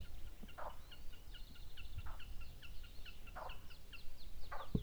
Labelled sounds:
Common Snipe (Gallinago gallinago)
- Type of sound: song
- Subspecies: gallinago
- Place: Escampadouro, Angra do Heroísmo, Azores, Portugal
- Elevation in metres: 500
- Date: 2023-04-12 09:09